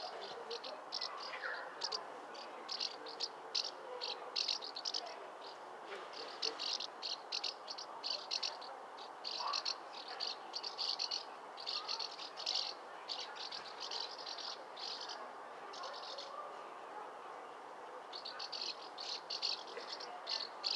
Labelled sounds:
Common House Martin (Delichon urbicum)
- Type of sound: flight call